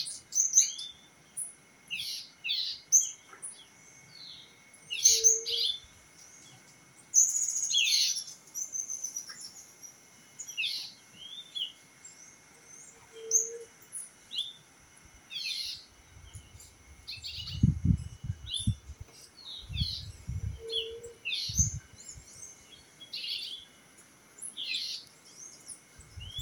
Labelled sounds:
Thick-billed Euphonia (Euphonia laniirostris)
- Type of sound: song